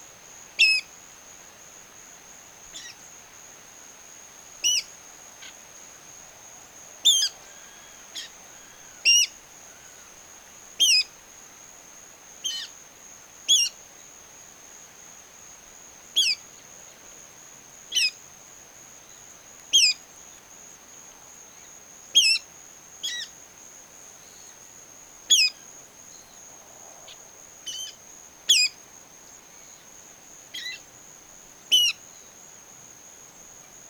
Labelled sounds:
Water Rail (Rallus aquaticus)